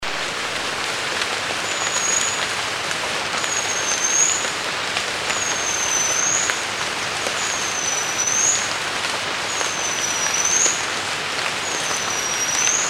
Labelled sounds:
Andean Laniisoma (Laniisoma buckleyi)
- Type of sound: song
- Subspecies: buckleyi
- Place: Morona-Santiago: w-slope Cord. de Cutucú, Ecuador
- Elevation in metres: 1320
- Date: 2002-08-15 13:42